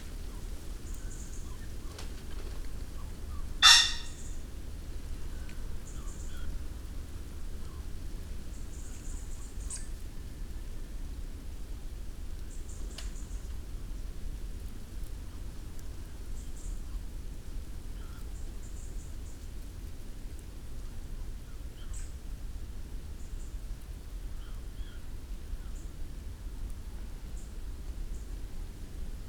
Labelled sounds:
Common Pheasant (Phasianus colchicus)
- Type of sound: call